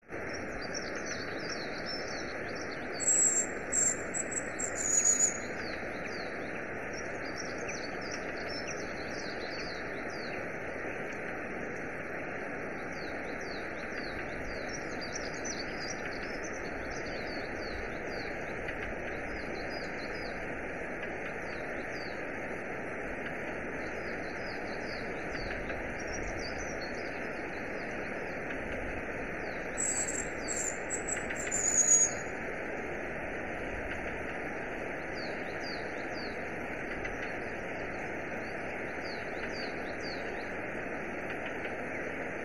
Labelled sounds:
Hazel Grouse (Tetrastes bonasia)
- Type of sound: song
- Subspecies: styriacus
- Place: Habkern BE, Switzerland
- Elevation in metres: 1500
- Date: 2013-04-15 08:00